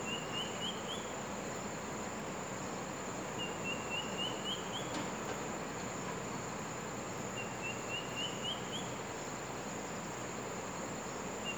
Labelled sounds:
Fork-tailed Drongo-Cuckoo (Surniculus dicruroides)
- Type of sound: call